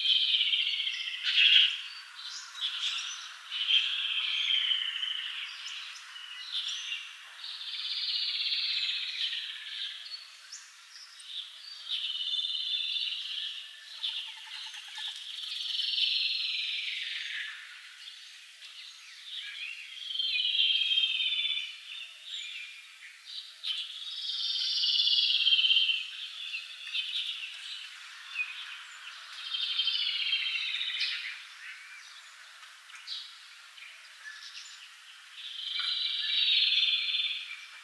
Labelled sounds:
Rufous-tailed Robin (Larvivora sibilans)